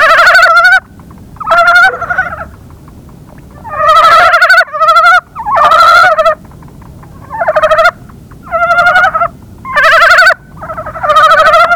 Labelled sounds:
Dybovsky's Frog (Rana dybowskii)
- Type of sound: advertisement call